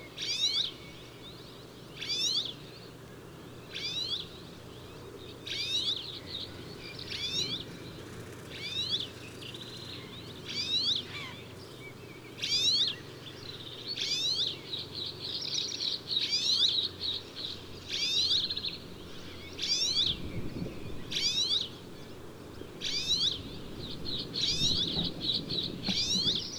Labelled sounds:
Rock Sparrow (Petronia petronia)
- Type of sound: call